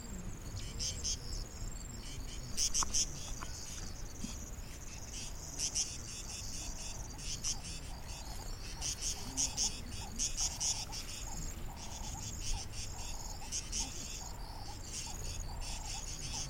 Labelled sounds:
Tawny-flanked Prinia (Prinia subflava)
- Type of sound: call
- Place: Manyoni, Singida, Tanzania
- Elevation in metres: 1400
- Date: 2014-07-23 18:05
- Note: A small party of birds constantly calling while searching for food